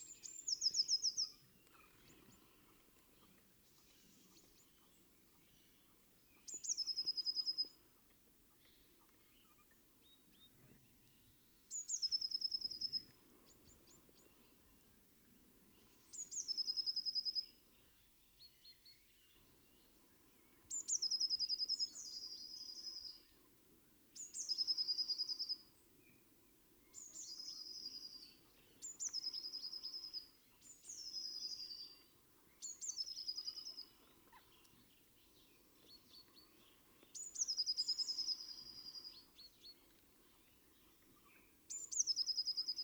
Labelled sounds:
Eurasian Blue Tit (Cyanistes caeruleus)
- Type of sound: song